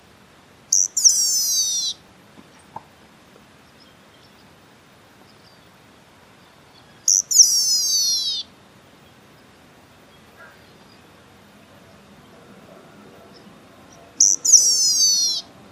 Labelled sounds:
Yellowish Pipit (Anthus lutescens)
- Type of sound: song
- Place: Setor Samambaia, mata seca, perto da UFG-Agronomia, Goiânia-Goiás, Brazil
- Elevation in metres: 750
- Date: 2019-03-15 9:13